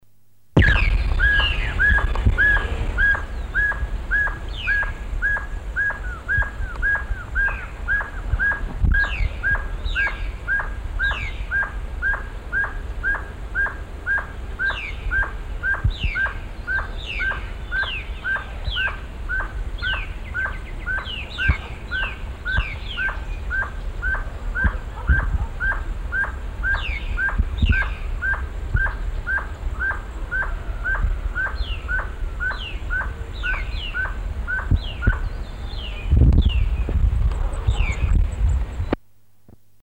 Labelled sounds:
Two-banded Puffbird (Hypnelus bicinctus)
- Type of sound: song
- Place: Finca La Pradera, Parroquia Remolinos, Municipio Puerto Lopez, Meta, Colombia
- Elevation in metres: 400
- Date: 2000-04-18